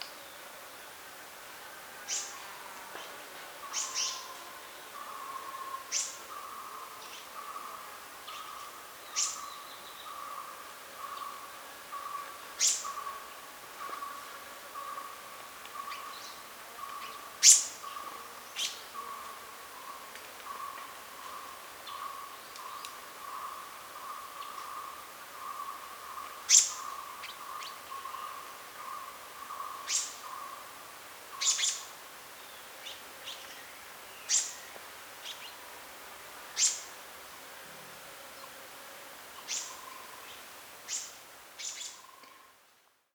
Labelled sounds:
Black-naped Monarch (Hypothymis azurea)
- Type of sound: call